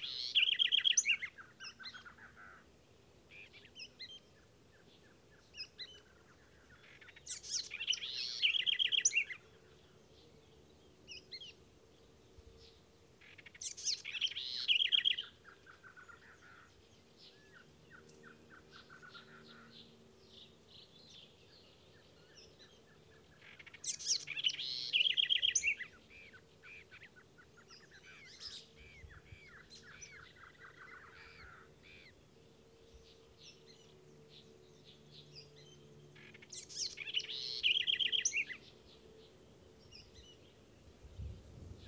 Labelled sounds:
House Wren (Troglodytes aedon)
- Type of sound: song